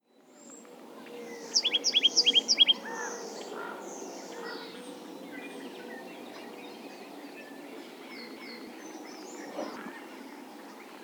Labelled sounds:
Oak Titmouse (Baeolophus inornatus)
- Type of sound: call, song
- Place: Shell Creek Road, Santa Margarita, San Luis Obispo County, California, United States
- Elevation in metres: 420
- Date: 2016-04-02 7:57
- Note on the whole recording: 40 to 50 feet up in oak tree